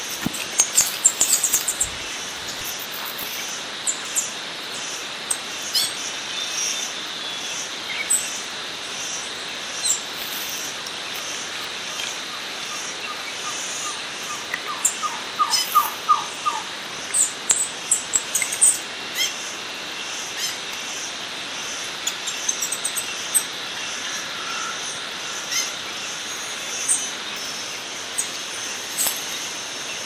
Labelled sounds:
Rufous-headed Tanager (Hemithraupis ruficapilla)
- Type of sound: song
- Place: Antonina, Parana Pousada Vila Flor Sede Orninthos, Brazil
- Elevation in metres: 70
- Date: 2019-04-18 11:10